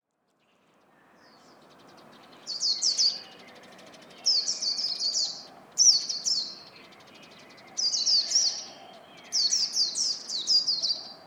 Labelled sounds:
Swinhoe's White-eye (Zosterops simplex)
- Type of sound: song
- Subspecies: simplex
- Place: Tianlin Community, Shanghai, China
- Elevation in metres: 10
- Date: 2023-04-12 07:20